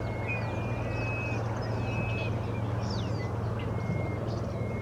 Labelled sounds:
Little Grassbird (Poodytes gramineus)
- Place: Campbell Swamp, Australia
- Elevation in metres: 110
- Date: 2020-08-01 7:52